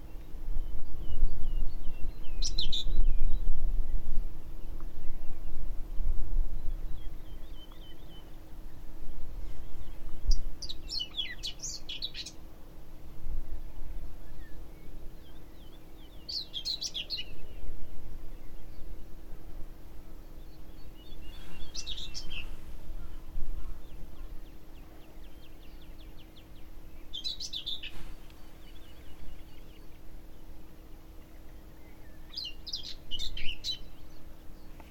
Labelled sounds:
Common Whitethroat (Curruca communis)
- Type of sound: song